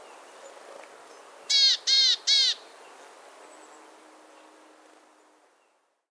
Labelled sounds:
Willow Tit (Poecile montanus)
- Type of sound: call
- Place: Flühli, Entlebuch, Obwalden, Switzerland
- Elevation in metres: 1400
- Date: 2021-10-17 11:00